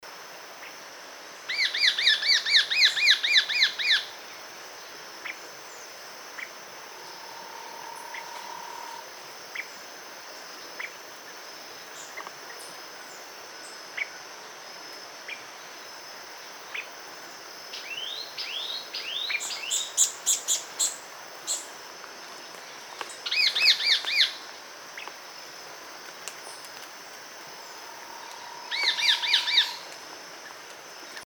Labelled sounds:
White-collared Foliage-gleaner (Anabazenops fuscus)
- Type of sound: call
- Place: Parque Estadual Intervales. Barra Grande, Brazil
- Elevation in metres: 900
- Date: 2004-04-06 09:17